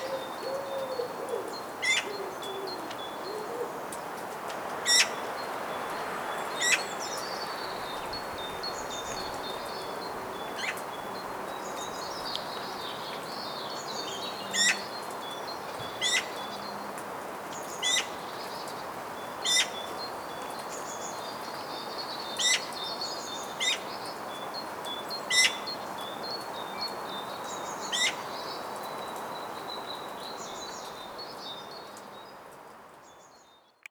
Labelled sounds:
Eurasian Magpie (Pica pica)
- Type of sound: call